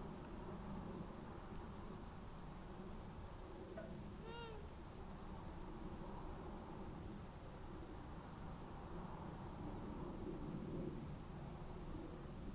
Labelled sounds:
Long-eared Owl (Asio otus)
- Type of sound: song